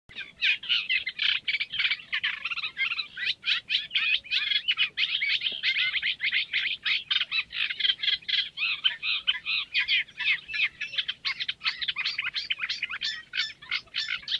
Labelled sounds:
Eurasian Reed Warbler (Acrocephalus scirpaceus)
- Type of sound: song
- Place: Oder-Spree (near Storkow (Mark)), Brandenburg, Germany
- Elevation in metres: 40
- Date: 2018-06-02 03:35